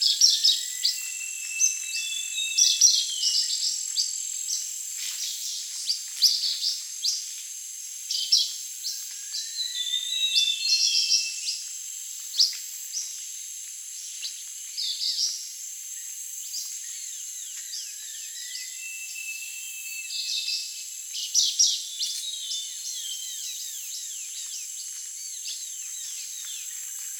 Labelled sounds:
Brown Fulvetta (Alcippe brunneicauda)
- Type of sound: call
- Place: Lenggor, Mersing District (near Kahang), Johor, Malaysia
- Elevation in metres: 60
- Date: 2022-07-03 08:48
- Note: A small flock about 3 birds